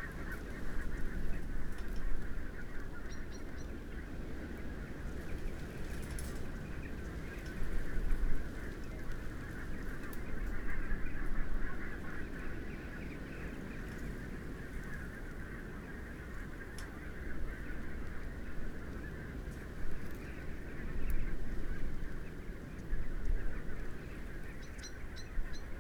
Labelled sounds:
Barnacle Goose (Branta leucopsis)